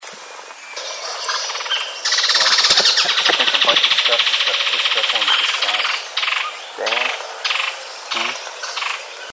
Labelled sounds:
Plain Softtail (Thripophaga fusciceps)
- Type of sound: song
- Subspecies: obidensis
- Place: Itacoatiara, State of Amazonas, Brazil
- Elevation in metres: 10
- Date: 2015-09-17 13:00
- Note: Natural song from one of several individuals (probably including the bird in XC293834) from Cecropia-dominated second growth edge by field